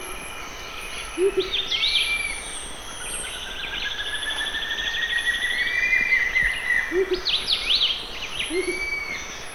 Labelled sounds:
Amazonian Motmot (Momotus momota)
- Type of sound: song
- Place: Lower Rio Caura area, Bolivar 50 -, Venezuela
- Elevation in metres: 100
- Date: 1997-03-24 07:30